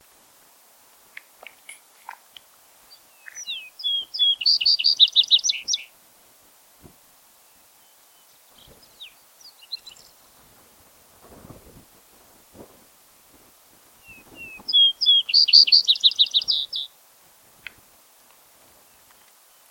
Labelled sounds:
Vesper Sparrow (Pooecetes gramineus)
- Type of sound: song
- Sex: male
- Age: adult
- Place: Indian Creek Reservoir, Alpine County, California, United States
- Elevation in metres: 1700
- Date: 2020-05-20 01:30